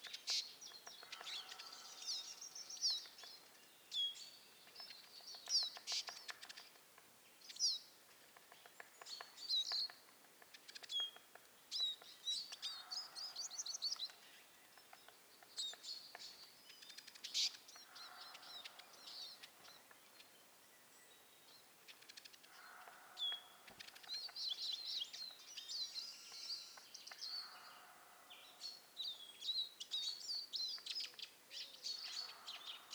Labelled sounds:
Eurasian Siskin (Spinus spinus)